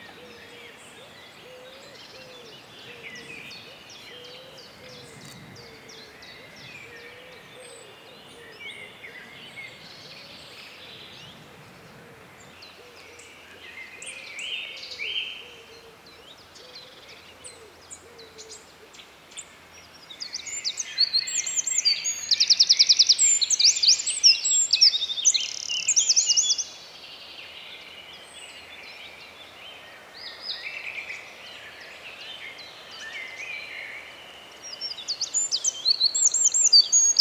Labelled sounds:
Eurasian Wren (Troglodytes troglodytes)
- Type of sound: song